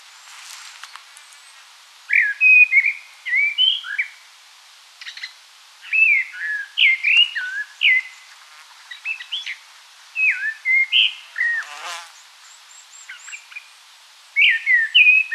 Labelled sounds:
Chinese Thrush (Turdus mupinensis)
- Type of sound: song